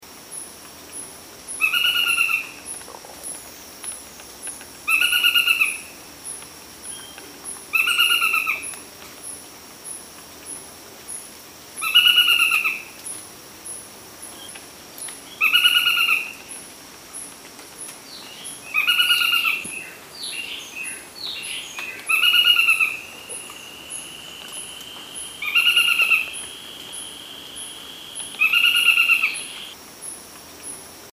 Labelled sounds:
Narino Tapaculo (Scytalopus vicinior)
- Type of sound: song
- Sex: male
- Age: adult
- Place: Mindo, Pichincha, Ecuador
- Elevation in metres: 2050
- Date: 2020-03-09 08:30